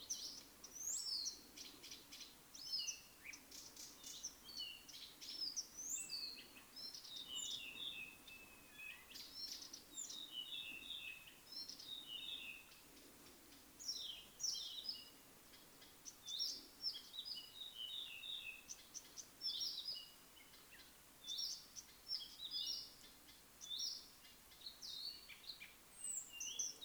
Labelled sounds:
Blyth's Reed Warbler (Acrocephalus dumetorum)
- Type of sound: song